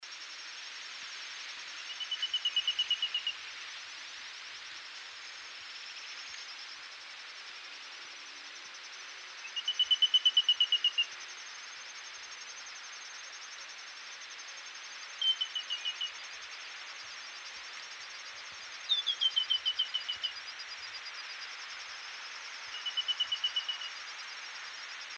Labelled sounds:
Grey-breasted Crake (Laterallus exilis)
- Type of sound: call
- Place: Rio Cerquilho, Cerquilho, São Paulo, Brazil
- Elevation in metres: 510
- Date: 2004-08-10 11:50
- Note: DCB 477-20